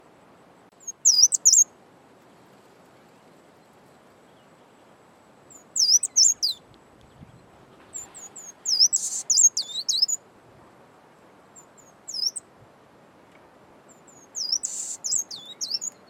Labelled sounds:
Fairy Flycatcher (Stenostira scita)
- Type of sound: song
- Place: Aberdeen Plain, Western District, Eastern Cape, South Africa
- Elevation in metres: 460
- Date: 2019-10-05 09:30
- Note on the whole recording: Bird seen foraging in Acacia trees in a narrow drainage line in the very dry southern Karoo in the morning in springtime